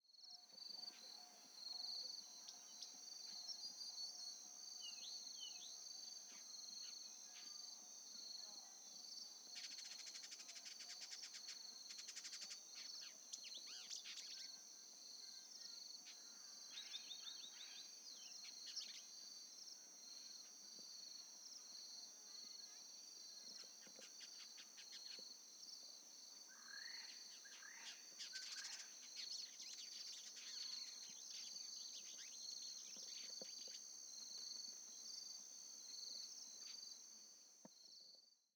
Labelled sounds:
Village Indigobird (Vidua chalybeata)
- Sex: male
- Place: Chinko Nature Reserve, Rafai, Mbomou, Central African Republic
- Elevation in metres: 700
- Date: 2021-09-08 11:00